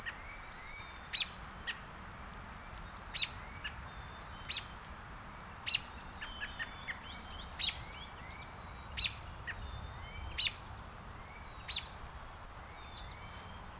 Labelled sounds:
American Robin (Turdus migratorius)
- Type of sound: call
- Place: Heenan-Menfi Memorial Airport (near Norfolk), Norfolk County, Massachusetts, United States
- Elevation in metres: 40
- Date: 2020-03-22 09:00